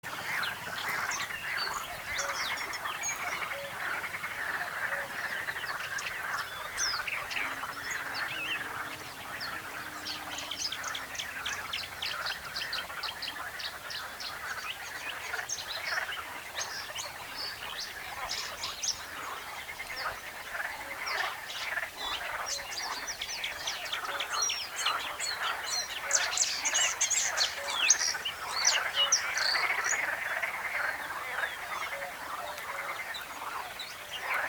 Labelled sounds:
Bluethroat (Luscinia svecica)
- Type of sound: song
- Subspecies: pallidogularis
- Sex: male
- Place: Dombarovsky District, Orenburgskaya oblast, Russian Federation
- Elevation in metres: 280
- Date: 2014-05-18 06:30